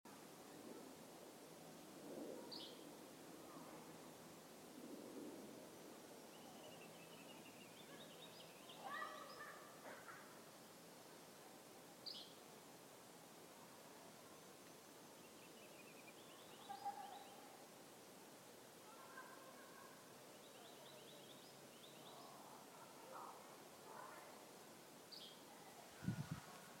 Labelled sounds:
Yellow-bellied Flycatcher (Empidonax flaviventris)
- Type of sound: song
- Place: Moose Lake, Mendenhall Valley, Juneau, Alaska, United States
- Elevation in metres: 20
- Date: 2014-06-19 09:50
- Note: The only modification to the recording was that the beginning and ends were clipped off to shorten recording. Playback was used once but not again and bird was very vocal; on using the che bek or che bunk "song." Habitat: Alder and cottonwood; bird mid story. Behavior: Bird seemingly passing through area, vocal and on the move; did not stick around long. Plumage: adult breeding; distinct yellow wash on breast and throat, distinct eye ring with extension in front and behind eye, prominent whitish wing bars. Weather: partly sunny and mild; somewhat buggy; nice morning for Juneau